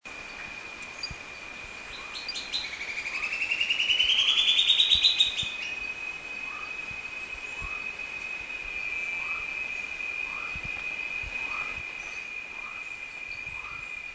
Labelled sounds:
Ceara Woodcreeper (Xiphorhynchus atlanticus)
- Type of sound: song
- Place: Pacoti, Serra de Baturité, State of Ceará, Brazil
- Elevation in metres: 780
- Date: 2007-01-28 17:40